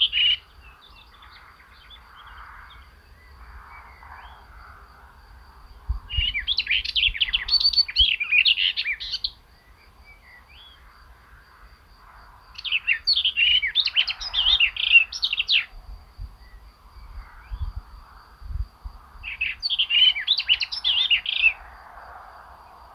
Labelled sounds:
Barred Warbler (Curruca nisoria)
- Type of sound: song